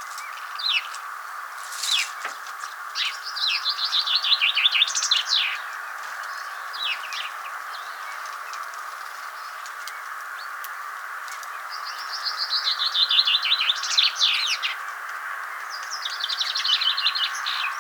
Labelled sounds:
Common Chaffinch (Fringilla coelebs)
- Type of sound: song